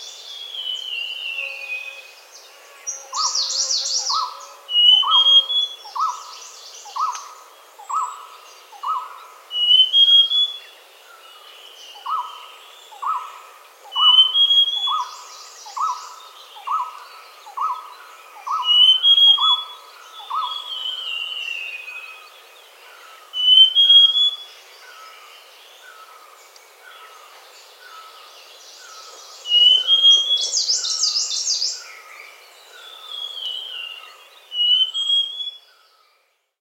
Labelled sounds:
Large Niltava (Niltava grandis)
- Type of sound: song